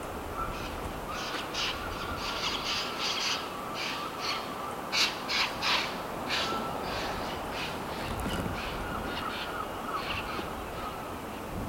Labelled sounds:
Common Snipe (Gallinago gallinago)
- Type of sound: call, flight call, nocturnal flight call
- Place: Filey, North Yorkshire, England, United Kingdom
- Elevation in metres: 40
- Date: 2020-09-02 23:23
- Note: Incoming flock from over the North Sea in the dead of night